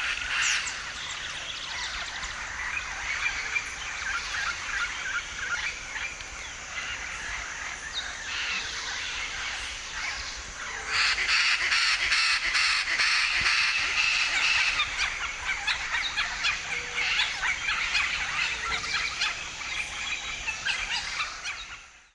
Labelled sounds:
Chestnut-fronted Macaw (Ara severus)
- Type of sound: call